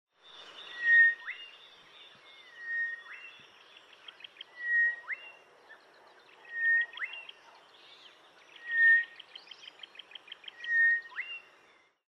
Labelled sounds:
Southern Boubou (Laniarius ferrugineus)
- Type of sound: song
- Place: Oribi gorge, Kwazulu-Natal, South Africa
- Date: 2014-10-31 08:00